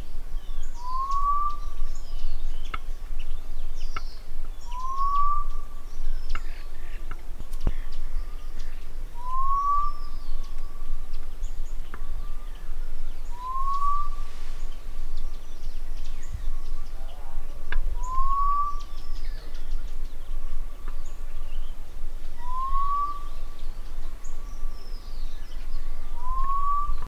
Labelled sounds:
Hill Partridge (Arborophila torqueola)
- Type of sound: call